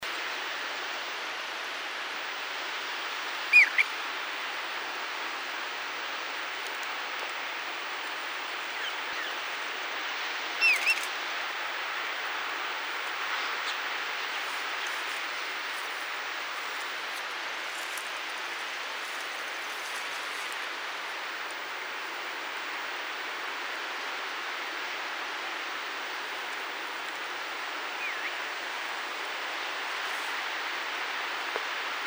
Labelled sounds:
Bristle-thighed Curlew (Numenius tahitiensis)
- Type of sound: call
- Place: Kahuku, Honolulu County, Hawaii, United States
- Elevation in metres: 0
- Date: 2014-04-05 02:30
- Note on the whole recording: Vocalizations from two birds in a low field between golf course and Kahuku ponds, one of which flew (the very first vocalization) and the other a bird that was probably uttering its call in response to our presence. My announcements between the first several vocalizations and the last are edited out